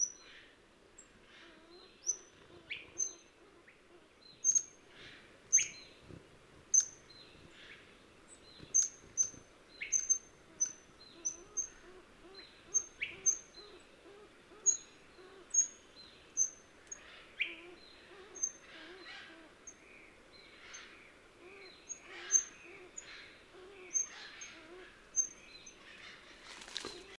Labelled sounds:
Blue-throated Mountaingem (Lampornis clemenciae)